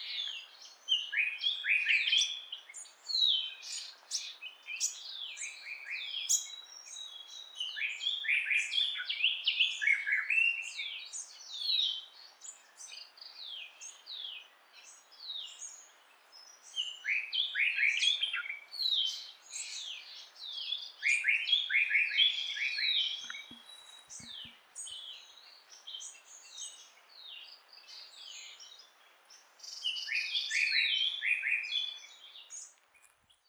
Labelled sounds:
Lesser Racket-tailed Drongo (Dicrurus remifer)
- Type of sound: song